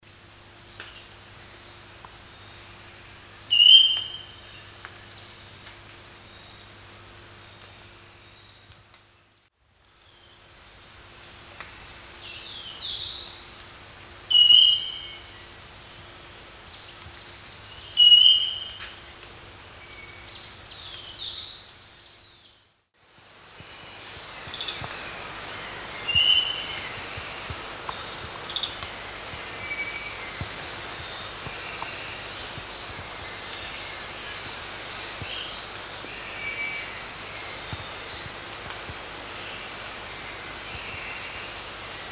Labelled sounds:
Grey-tailed Piha (Snowornis subalaris)
- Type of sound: call
- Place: Morona-Santiago: w-slope Cord. de Cutucú, Ecuador
- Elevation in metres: 1350
- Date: 2002-08-17 06:17